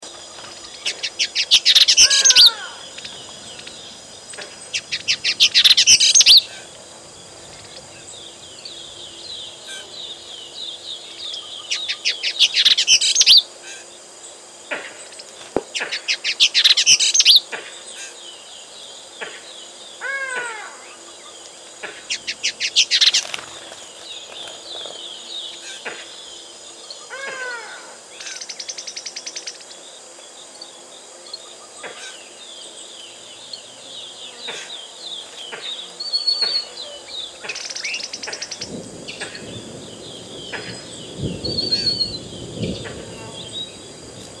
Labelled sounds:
Dusky Indigobird (Vidua funerea)
- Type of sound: call
- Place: Kurisa Moya, Tzaneen, Limpopo, South Africa
- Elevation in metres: 1500
- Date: 2019-01-15 15:30
- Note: Samango Monkey calling in foreground